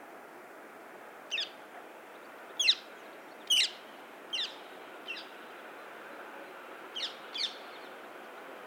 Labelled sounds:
Rose-ringed Parakeet (Psittacula krameri)
- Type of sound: flight call
- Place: IJsselstein, IJsselstein, Utrecht, Netherlands
- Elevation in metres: 0
- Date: 2020-04-15 07:00